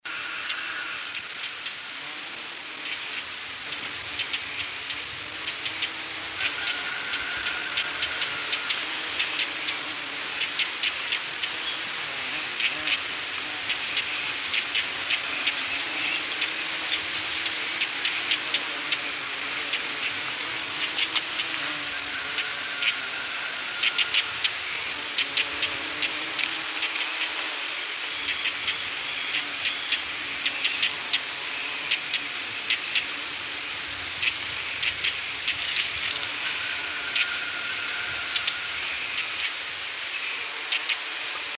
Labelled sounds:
Rufous-tailed Plantcutter (Phytotoma rara)
- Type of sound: call
- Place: Piedra Azul Alto, Puerto Montt, Llanquihue, Los Lagos, Chile
- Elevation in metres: 100
- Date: 2020-02-27 14:00